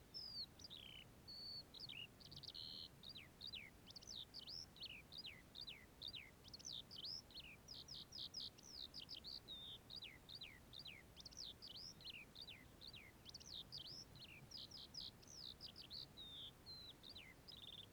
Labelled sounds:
Eurasian Skylark (Alauda arvensis)
- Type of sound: song